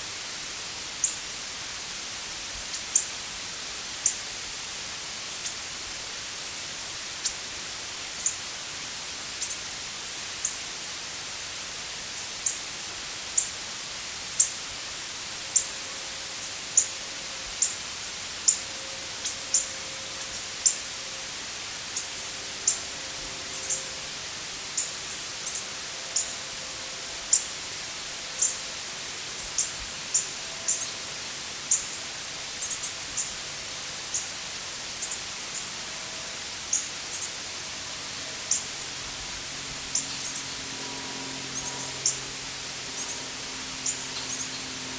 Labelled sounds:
Northern Cardinal (Cardinalis cardinalis)
- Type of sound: call